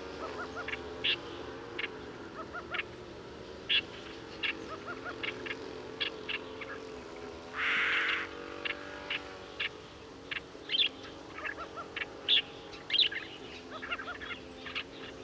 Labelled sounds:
Eurasian Hoopoe (Upupa epops)
- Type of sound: call